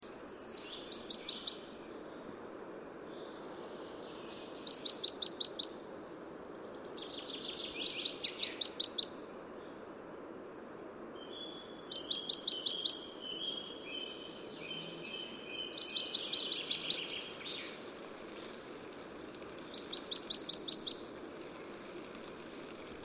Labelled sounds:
Coal Tit (Periparus ater)
- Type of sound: song
- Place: Entremont-le-Vieux, Savoie, Auvergne-Rhône-Alpes, France
- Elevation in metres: 1200
- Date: 2018-04-16 11:00